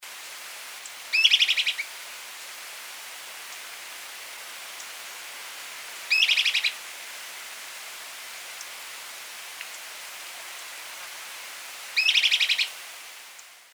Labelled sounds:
Bran-colored Flycatcher (Myiophobus fasciatus)
- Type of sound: call
- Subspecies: flammiceps
- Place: Itatiaia National Park. Agulhas Negras road, Brazil
- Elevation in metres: 2300
- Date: 1997-09-19 13:26